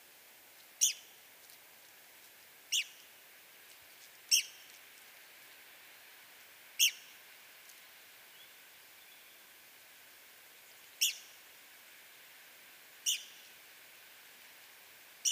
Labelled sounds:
Red-cockaded Woodpecker (Leuconotopicus borealis)